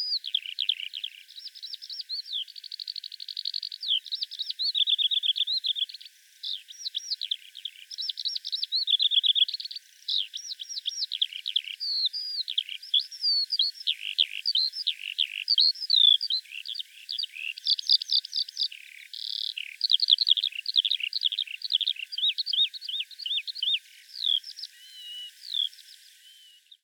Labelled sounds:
Eurasian Skylark (Alauda arvensis)
- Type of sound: song